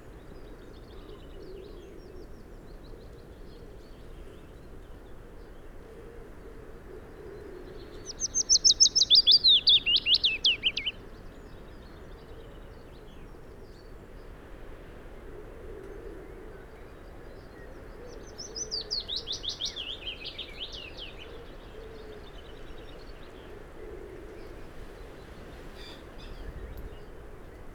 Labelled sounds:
Willow Warbler (Phylloscopus trochilus)
- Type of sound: song